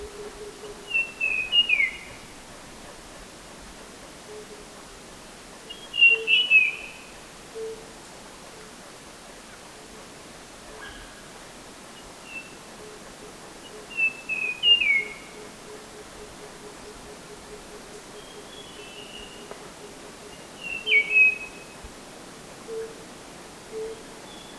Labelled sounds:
Olive-flanked Ground Robin (Cossypha anomala)
- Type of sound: song
- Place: Nyamigado camp (and day trips from here), Mafwemiro forest, Mpwapwa, Dodoma Region, Tanzania
- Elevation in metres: 2016
- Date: 2019-06-15 09:44